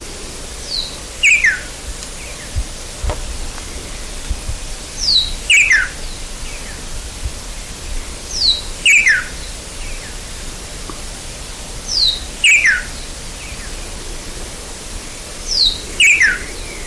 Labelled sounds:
Long-billed Wren (Cantorchilus longirostris)
- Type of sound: call
- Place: Morro Vermelho, Nísia Floresta, Rio Grande do Norte, Brazil
- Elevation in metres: 70
- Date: 2004-11-17 05:00